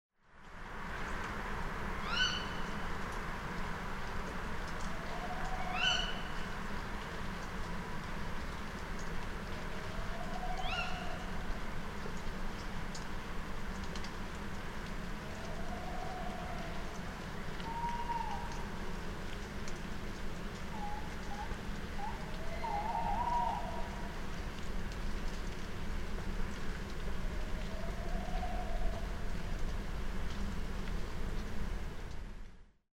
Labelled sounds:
Tawny Owl (Strix aluco)
- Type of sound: call, song
- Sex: female, male
- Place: Tuin Rijmenam, Antwerpen, Vlaanderen, Belgium
- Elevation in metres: 10
- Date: 2021-01-24 23:30
- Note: Several vocalizations including bubbling song